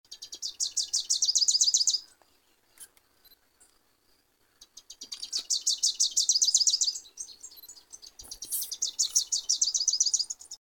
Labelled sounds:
Rufous-capped Warbler (Basileuterus rufifrons)
- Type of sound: song
- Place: Santiago, Santiago, Nuevo Leon, Mexico
- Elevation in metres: 700
- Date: 2023-08-04 05:12